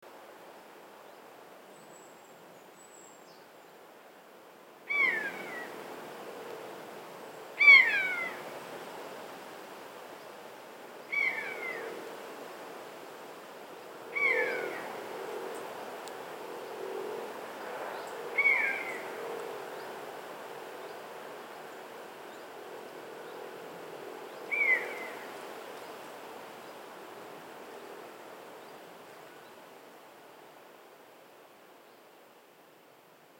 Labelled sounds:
Common Buzzard (Buteo buteo)
- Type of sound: call
- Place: Bobingen / Schwettinger -in Bayern, Germany
- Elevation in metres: 516
- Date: 2019-09-02 08:00